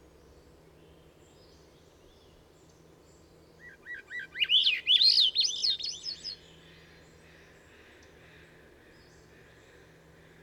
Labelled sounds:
Swainson's Thrush (Catharus ustulatus)
- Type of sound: song